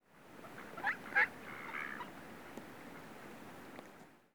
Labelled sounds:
Mallard (Anas platyrhynchos)
- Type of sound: call
- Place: Gemeinde Thüringen (near Thüringen), Bludenz, Vorarlberg, Austria
- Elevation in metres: 700
- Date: 2022-01-02 11:00
- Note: one "intersex" individual, i.e. plumage with male and female characteristics, does not take part in courtship displays